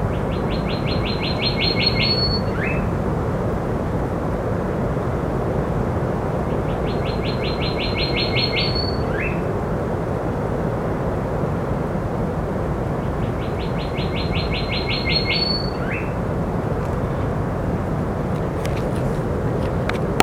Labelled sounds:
Mangrove Whistler (Pachycephala cinerea)